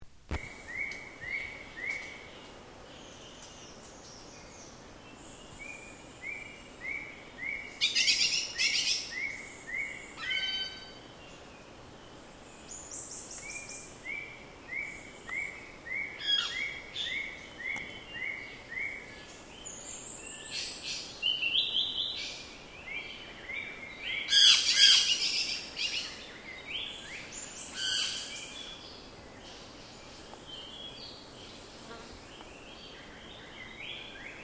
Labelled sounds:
Blue-crowned Racket-tail (Prioniturus discurus)
- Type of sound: call
- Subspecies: whiteheadi
- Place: Negros; Mt. Canlaon, Philippines
- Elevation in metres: 950
- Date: 2010-05-06
- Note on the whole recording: Previously published on AVoCet as AV10817. Certainty: 100%. ID determined by: not specifically indicated; recordist normally sees birds recorded and indicates if any question. GPS: estimate from Google Earth